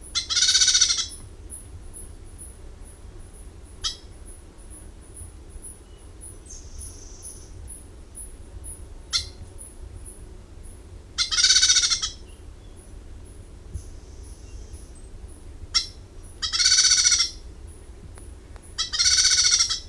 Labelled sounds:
Grass-green Tanager (Chlorornis riefferii)
- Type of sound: song